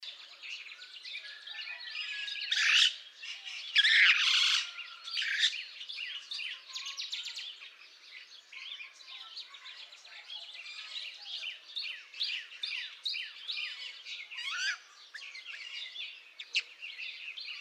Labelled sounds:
White-fronted Amazon (Amazona albifrons)
- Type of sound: call
- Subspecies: saltuensis
- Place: Alamos, Sonora, Mexico
- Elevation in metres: 300
- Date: 2016-03-21 09:01
- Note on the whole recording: from flock of 20+ feeding in fruiting tree in residential; interval altered at 4:00; many good parts, some urban noise parts